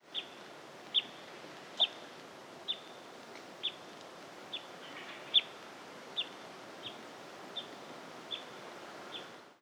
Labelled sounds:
Parrot Crossbill (Loxia pytyopsittacus)
- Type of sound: flight call
- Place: Styggrubba, Vilhelmina Municipality, Västerbottens län, Sweden
- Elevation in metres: 550
- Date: 2022-09-22 11:30